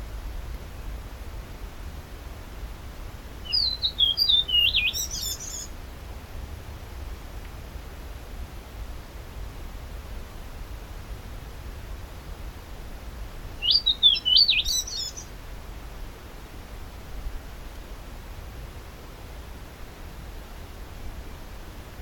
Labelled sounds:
David's Fulvetta (Alcippe davidi)
- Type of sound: song